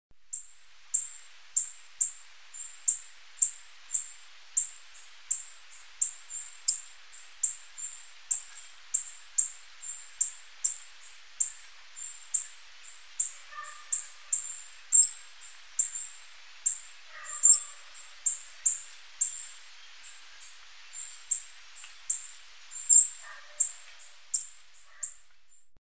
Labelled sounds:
Tawny-bellied Hermit (Phaethornis syrmatophorus)
- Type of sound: song
- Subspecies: syrmatophorus
- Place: Pichincha: mid Chiriboga road, Ecuador
- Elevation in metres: 1900